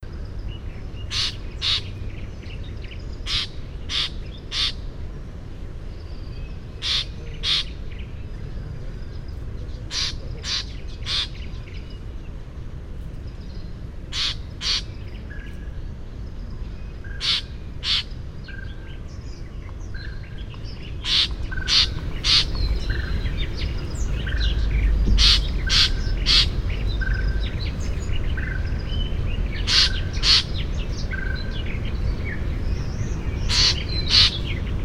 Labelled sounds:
Black-backed Puffback (Dryoscopus cubla)
- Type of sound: call
- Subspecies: hamatus
- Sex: male
- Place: Ol pejeta, Chimpanzee Enclosure, Central, Laikipia County, Kenya
- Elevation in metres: 1800
- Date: 2022-11-18 11:00
- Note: Rough call, maybe alarm call?